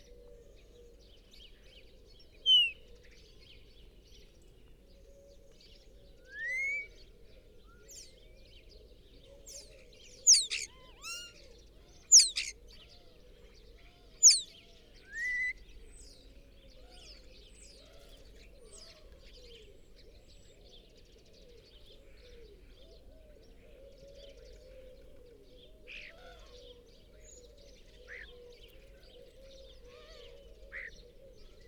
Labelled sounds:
Common Starling (Sturnus vulgaris)
- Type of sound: call, flight call
- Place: Ryedale District (near Helperthorpe), North Yorkshire, England, United Kingdom
- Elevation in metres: 80
- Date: 2017-03-26 06:04